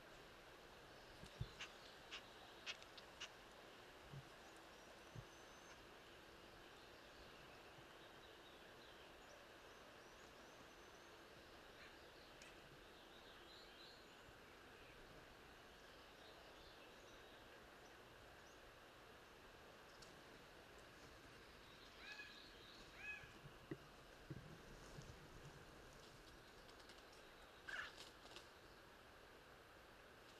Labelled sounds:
Acorn Woodpecker (Melanerpes formicivorus)